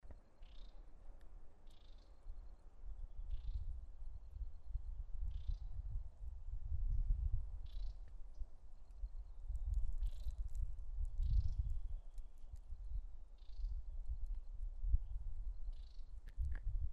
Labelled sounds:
Sinaloa Wren (Thryophilus sinaloa)
- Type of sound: call
- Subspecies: cinereus
- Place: Santa Gertrudis Lane, Santa Cruz County, Arizona, United States
- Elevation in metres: 1000
- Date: 2018-03-13 12:30